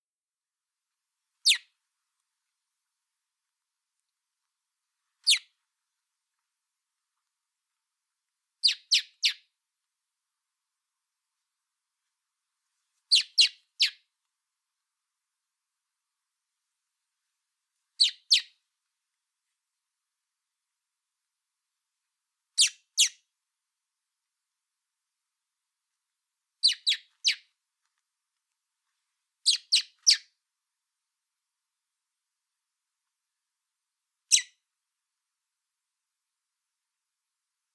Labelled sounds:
Common Blackbird (Turdus merula)
- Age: juvenile
- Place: Essen-Werden, Nordrhein-Westfalen, Germany
- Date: 2016-05-21 15:36